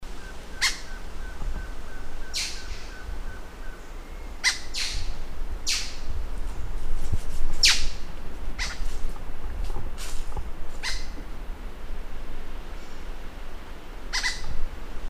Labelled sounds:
Black-headed Saltator (Saltator atriceps)
- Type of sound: call
- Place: Chan Chich lodge, Belize
- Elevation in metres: 140
- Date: 2019-03-03 15:30